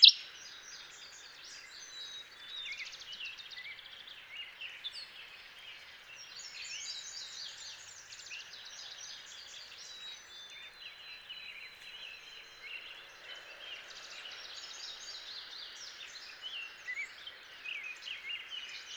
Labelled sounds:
Connecticut Warbler (Oporornis agilis)